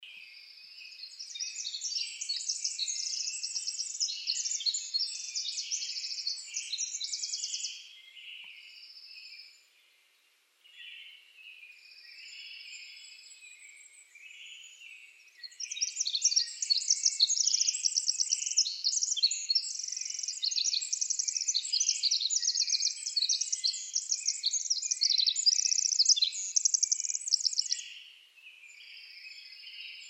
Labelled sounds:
Pacific Wren (Troglodytes pacificus)
- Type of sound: song
- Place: Purden Lake Provincial Park, British Columbia, Canada
- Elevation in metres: 800
- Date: 2014-06-26 04:07
- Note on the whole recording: 1st recording of this individual; singing near dawn from well up into the canopy of tall boreal forest